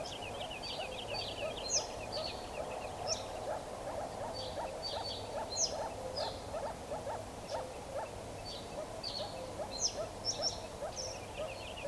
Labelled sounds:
Common Reed Bunting (Emberiza schoeniclus)
- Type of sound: song